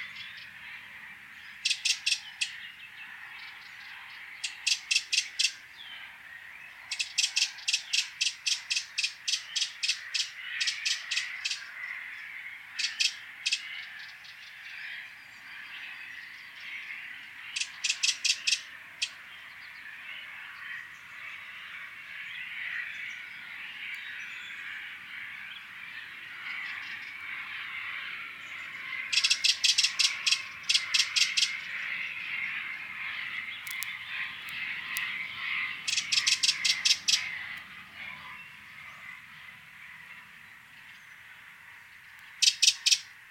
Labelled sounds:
Redwing (Turdus iliacus)
- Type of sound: alarm call